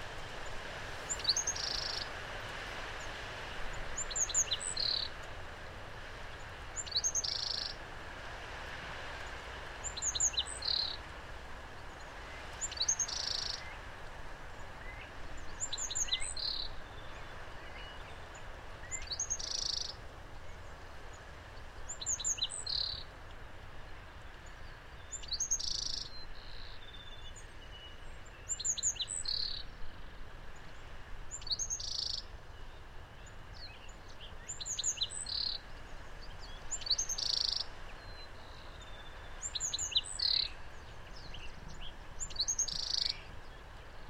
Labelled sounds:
Black-throated Sparrow (Amphispiza bilineata)
- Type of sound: song